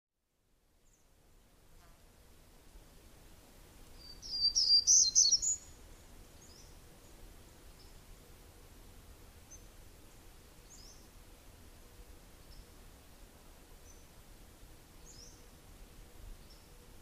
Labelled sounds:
Townsend's Warbler (Setophaga townsendi)
- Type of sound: song
- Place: John Dean PP, North Saanich, British Columbia, Canada
- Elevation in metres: 300
- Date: 2012-05-09 11:30